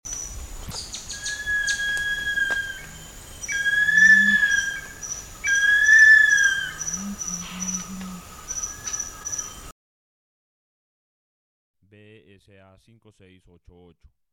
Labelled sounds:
Long-billed Woodcreeper (Nasica longirostris)
- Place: PNN Chiribiquete, cunaré- Amú, Colombia
- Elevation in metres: 350
- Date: 2001-01-02